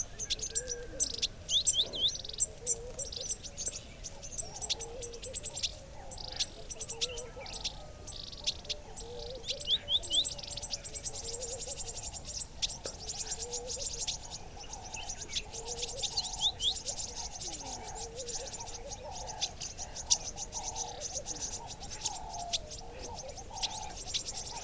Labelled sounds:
Red-billed Firefinch (Lagonosticta senegala)
- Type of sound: Song